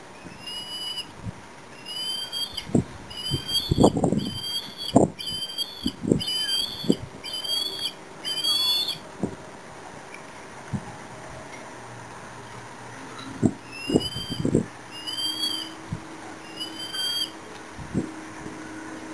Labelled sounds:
Eastern Osprey (Pandion cristatus)
- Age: juvenile
- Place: Tweed Heads, New South Wales, Australia
- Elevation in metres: 0
- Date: 2010-09-12 11:00